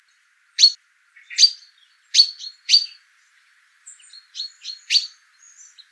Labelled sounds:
Common Chaffinch (Fringilla coelebs)
- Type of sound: call
- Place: Cala Moresca, Monte Argentario, Grosseto, Italy
- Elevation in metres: 150
- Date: 2010-10-30 09:00